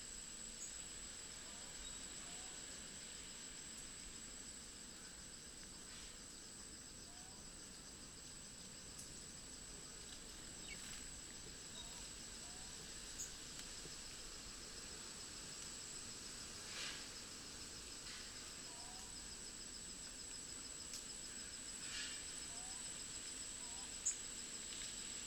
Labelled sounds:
Rose-throated Tanager (Piranga roseogularis)
- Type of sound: song